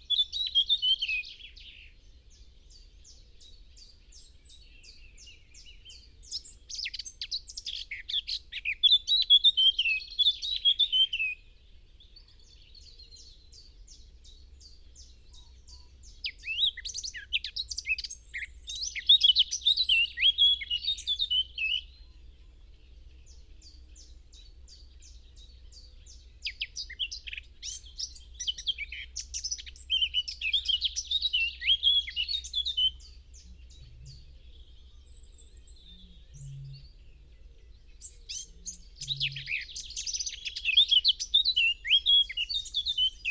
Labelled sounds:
Eurasian Blackcap (Sylvia atricapilla)
- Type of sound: song